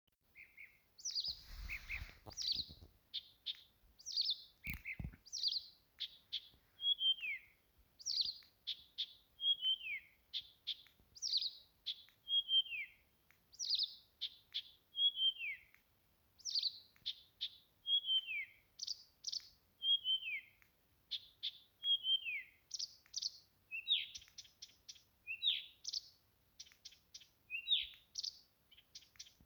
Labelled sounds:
Blyth's Reed Warbler (Acrocephalus dumetorum)
- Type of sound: song
- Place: Rälta, Leksand Municipality, Dalarnas län, Sweden
- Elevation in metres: 180
- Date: 2021-06-10 00:30